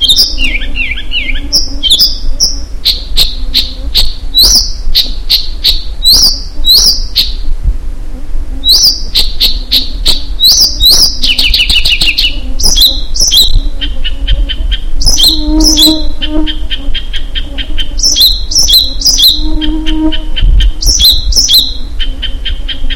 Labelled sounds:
Blyth's Reed Warbler (Acrocephalus dumetorum)
- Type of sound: song